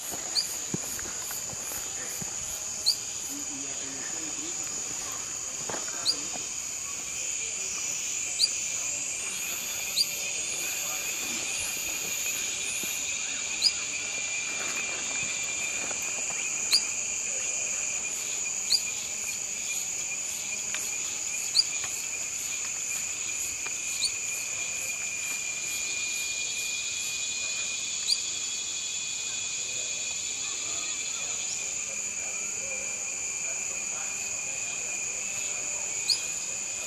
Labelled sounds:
Short-tailed Pygmy Tyrant (Myiornis ecaudatus)
- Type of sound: call
- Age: adult
- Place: Parque natural de Porto Velho - Rondônia, Brazil
- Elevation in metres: 80
- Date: 2023-08-04 9:13
- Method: in the hand